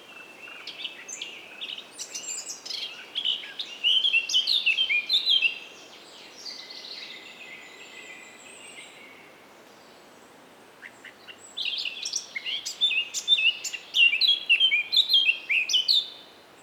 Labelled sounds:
Eurasian Blackcap (Sylvia atricapilla)
- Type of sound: song